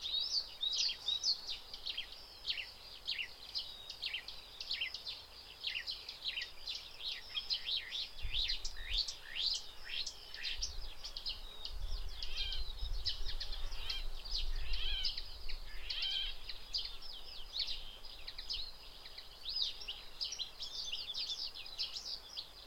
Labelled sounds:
Marsh Warbler (Acrocephalus palustris)
- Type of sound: song